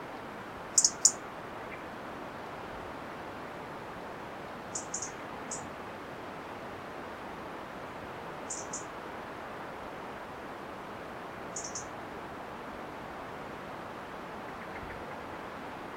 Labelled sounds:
European Robin (Erithacus rubecula)
- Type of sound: call
- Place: Gedser, Kroghage, Denmark
- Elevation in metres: 3
- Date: 2017-11-05 06:56
- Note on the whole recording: A volume increase applied, also noise reduction as well as cut away other species using Audacity